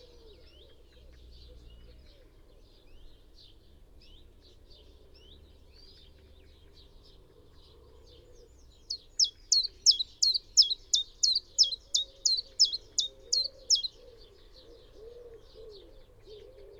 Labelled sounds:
Common Chiffchaff (Phylloscopus collybita)